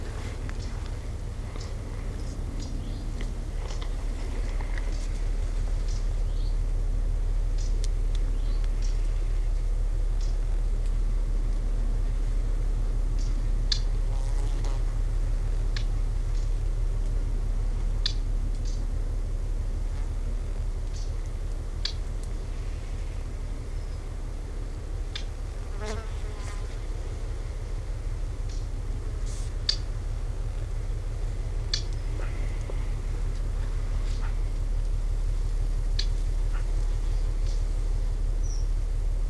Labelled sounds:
Sedge Warbler (Acrocephalus schoenobaenus)
- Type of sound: call
- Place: Loon-Plage, Nord, Hauts-de-France, France
- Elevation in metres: 10
- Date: 2020-09-06 10:00